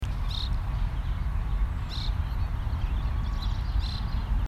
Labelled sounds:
American Cliff Swallow (Petrochelidon pyrrhonota)
- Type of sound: call
- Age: juvenile
- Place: Silver Lake / Berkeley (near Los Angeles), Los Angeles County, California, United States
- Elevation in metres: 110
- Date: 2022-05-26 08:30